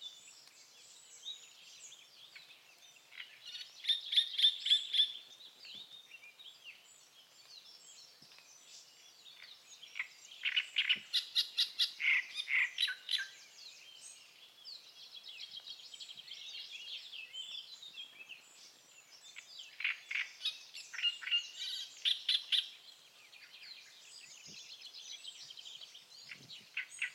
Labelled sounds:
Great Reed Warbler (Acrocephalus arundinaceus)
- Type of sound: song